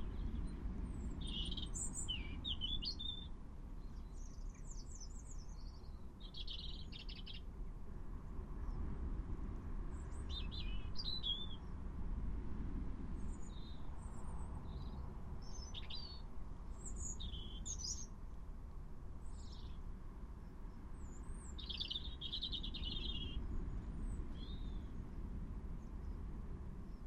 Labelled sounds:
European Robin (Erithacus rubecula)
- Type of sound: song